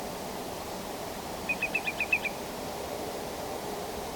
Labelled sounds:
Eurasian Whimbrel (Numenius phaeopus)
- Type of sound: flight call, nocturnal flight call
- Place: Ixelles Couronne, Bruxelles, Belgium
- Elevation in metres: 80
- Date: 2023-05-15 03:30